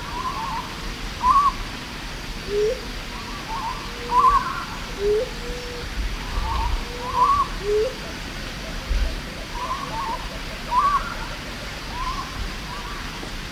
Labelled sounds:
Wetar Ground Dove (Pampusana hoedtii)
- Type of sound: song